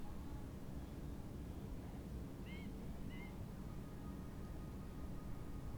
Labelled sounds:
Black-winged Stilt (Himantopus himantopus)
- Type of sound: flight call, nocturnal call
- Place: Tarnos, Landes, Nouvelle-Aquitaine, France
- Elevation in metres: 40
- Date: 2018-08-01 03:00
- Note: filter: amplify. Probably a young bird